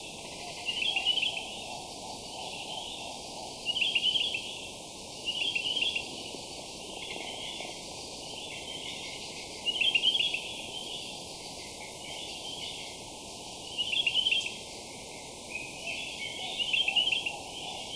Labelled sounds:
Dapple-throat (Arcanator orostruthus)
- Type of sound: call
- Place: Suni camp, Chita Forest, southern Udzungwa Scarp, Tanzania
- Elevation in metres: 1502
- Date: 2019-07-10 18:37
- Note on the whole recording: Volume increase applied using Audacity. Also, applied a Stop band filter. Two or more birds calling